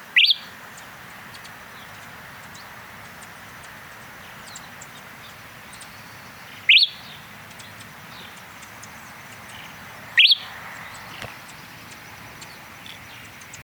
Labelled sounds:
Superciliated Wren (Cantorchilus superciliaris)
- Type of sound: call